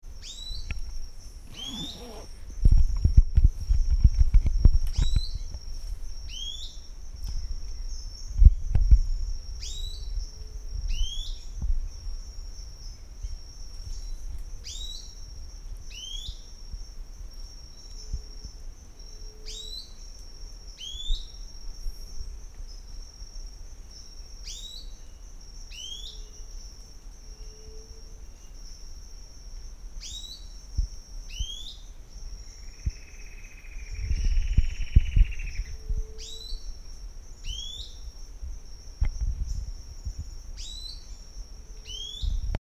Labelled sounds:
Ochre-cheeked Spinetail (Synallaxis scutata)
- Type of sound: call
- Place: Israelândia, Israelândia, Goiás, Brazil
- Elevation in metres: 420
- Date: 2016-02-27 09:08